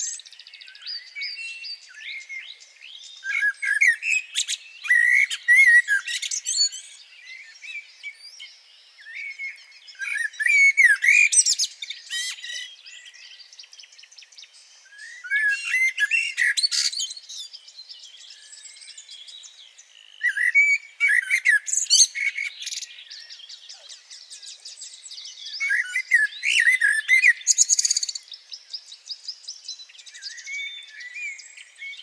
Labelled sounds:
Common Blackbird (Turdus merula)
- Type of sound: song